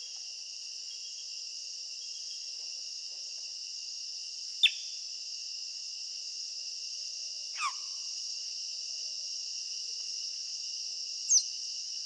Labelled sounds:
Grey Parrot (Psittacus erithacus)
- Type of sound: song